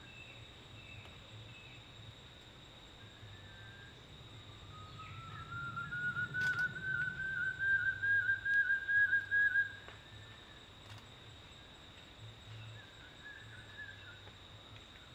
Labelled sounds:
Dwarf Koel (Microdynamis parva)
- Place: Alexishafen, Madang, Madang Province, Papua New Guinea
- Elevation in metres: 70
- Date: 2022-04-04 08:30
- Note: Applied 4kHz low-pass filter